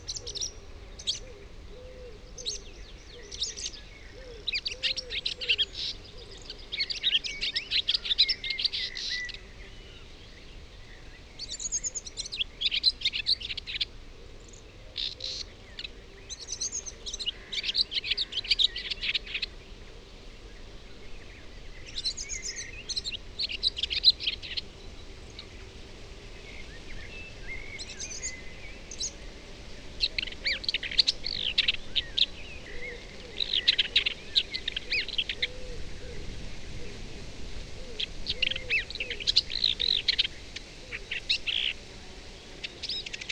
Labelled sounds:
Red-backed Shrike (Lanius collurio)
- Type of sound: song